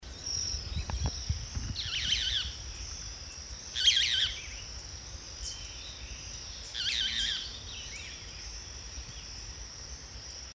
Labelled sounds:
Boat-billed Flycatcher (Megarynchus pitangua)
- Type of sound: call
- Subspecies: pitangua
- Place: Magdalena: San Lorenzo ridge, Sierra Nevada de Santa Marta, Colombia
- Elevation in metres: 1200
- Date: 2007-02-25 07:07
- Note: Humid forest. Krabbe (2008) cut 2. Tape reference: A 119-120